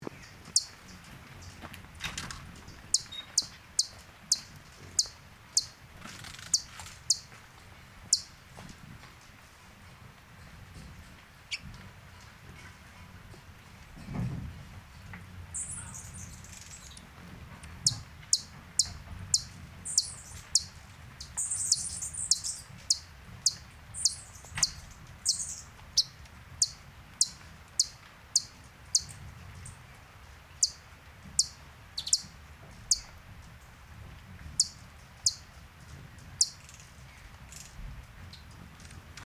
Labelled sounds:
Lesser Violetear (Colibri cyanotus)
- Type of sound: call
- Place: RNA El Dorado, Sierra de Santa Marta, Magdalena, Colombia
- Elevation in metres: 2000
- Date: 2019-10-18 14:00
- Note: About 5m away in cloud forest near hummingbird feeders